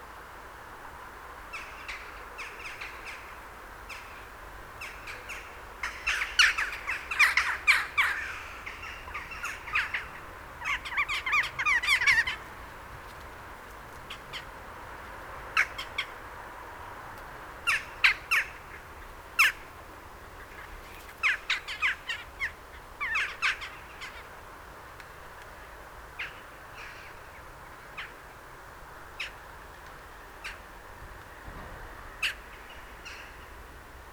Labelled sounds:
Western Jackdaw (Coloeus monedula)